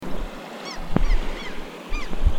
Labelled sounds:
Large-billed Tern (Phaetusa simplex)
- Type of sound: call
- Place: PARNA da Lagoa do Peixe, Tavares, Rio Grande do Sul, Brazil
- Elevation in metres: 0
- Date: 2013-01-09 09:00